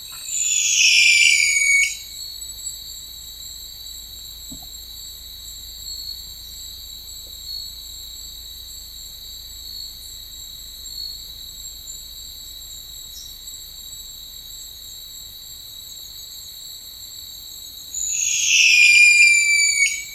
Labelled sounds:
Lesser Sooty Owl (Tyto multipunctata)
- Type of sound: call
- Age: adult
- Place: Kuranda, Mareeba Shire, Queensland, Australia
- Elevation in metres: 360
- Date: 2022-11-15 21:00
- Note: Shrieking call heard on and off. Perched directly above Black Mountain road. Higher elevation rainforest. Warm, moonlight night